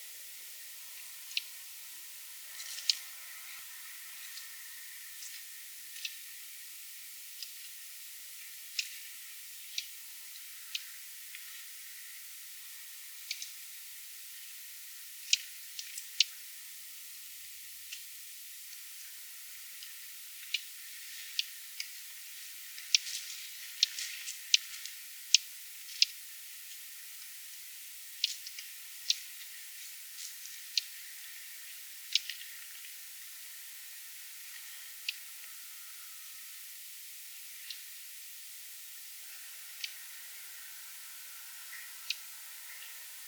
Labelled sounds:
Dusky Warbler (Phylloscopus fuscatus)